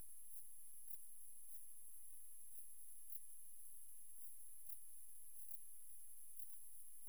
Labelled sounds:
Natterer's Myotis (Myotis nattereri)
- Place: Hallau, Unterklettgau, Schaffhausen, Switzerland
- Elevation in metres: 420
- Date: 2023-09-12 20:30
- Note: forest edge, field, stream